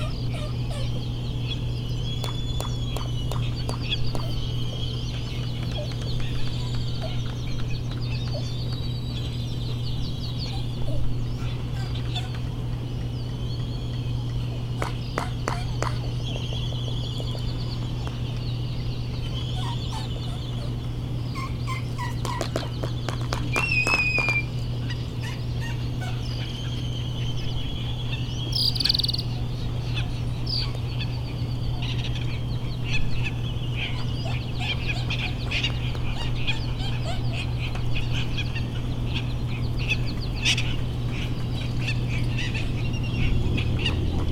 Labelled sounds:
Laysan Albatross (Phoebastria immutabilis)